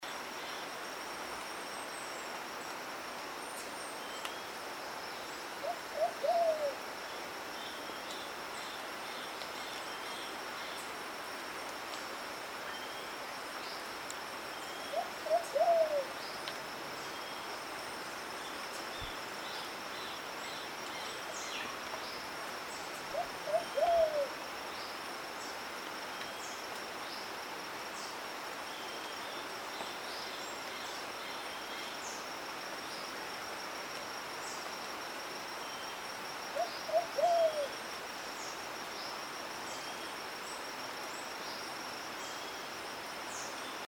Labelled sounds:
Plumbeous Pigeon (Patagioenas plumbea)
- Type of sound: song
- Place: Brisas, Colombia
- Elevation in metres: 1400
- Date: 2021-01-13 16:00